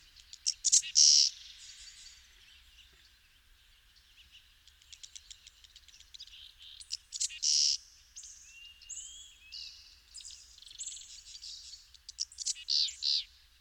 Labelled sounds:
Grass Wren (Cistothorus platensis)
- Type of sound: song
- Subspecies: tinnulus
- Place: Parque Ecológico de Xochimilco, Mexico
- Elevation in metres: 2200
- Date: 2020-09-10 10:00
- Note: wildtronics mono amplified Tascam Dr05 audacity normalized -10db aufilter for low noise reduction